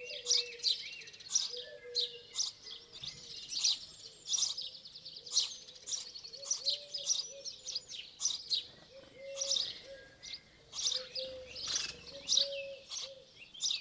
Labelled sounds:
Eurasian Tree Sparrow (Passer montanus)